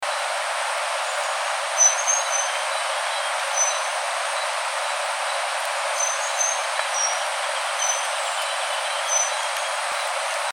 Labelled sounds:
Sunda Forktail (Enicurus velatus)
- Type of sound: call
- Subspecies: velatus
- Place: Indonesia-, Indonesia
- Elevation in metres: 1000
- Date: 2012-11-03 07:30
- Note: Feeding along the road after a night of rain